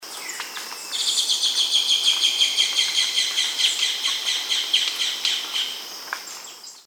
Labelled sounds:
Amazon Kingfisher (Chloroceryle amazona)
- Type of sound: song
- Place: Caraguatatuba, SP. Rio Mococa, Brazil
- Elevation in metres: 10
- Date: 2002-03-11 07:07
- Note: Beside lake in coastal forest on white sand